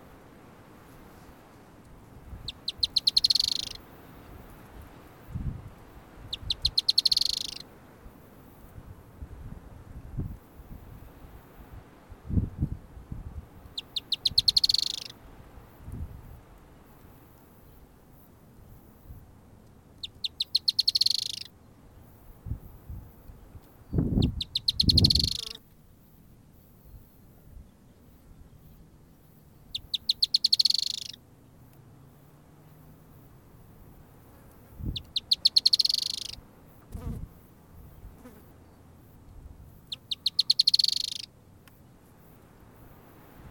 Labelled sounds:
Firewood-gatherer (Anumbius annumbi)
- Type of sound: song